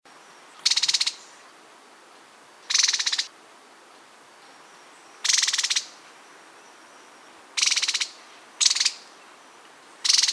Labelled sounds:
Scalloped Antbird (Myrmoderus ruficauda)
- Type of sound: alarm call
- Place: Estação Ecológica de Murici, Murici, Alagoas, Brazil
- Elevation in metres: 560
- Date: 2007-12-08 14:00